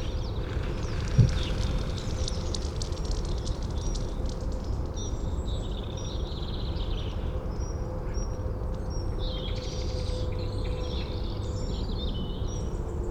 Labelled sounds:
Corn Bunting (Emberiza calandra)
- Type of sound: call